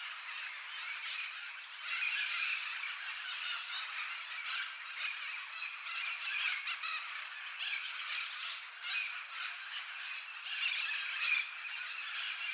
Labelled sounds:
Moss-backed Sparrow (Arremon dorbignii)
- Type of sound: song